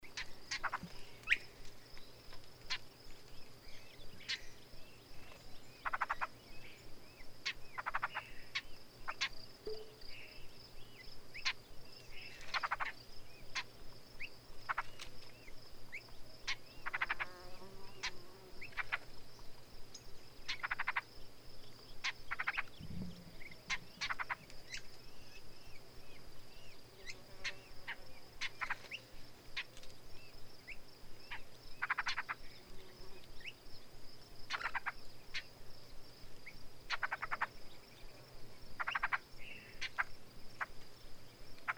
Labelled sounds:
Scott's Oriole (Icterus parisorum)
- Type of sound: alarm call
- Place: Portal, Arizona, United States
- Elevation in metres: 1400
- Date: 2013-07-11 18:45
- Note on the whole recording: Scott's Oriole and Curve-billed Thrasher sharing alarm over what I suspect was a snake, but I could not find it in a brush pile